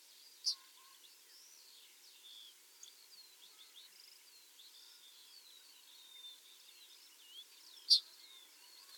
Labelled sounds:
Yellowhammer (Emberiza citrinella)
- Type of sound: call
- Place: Saint-Lucien, Yvelines, Île-de-France, France
- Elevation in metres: 150
- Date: 2021-04-04 08:00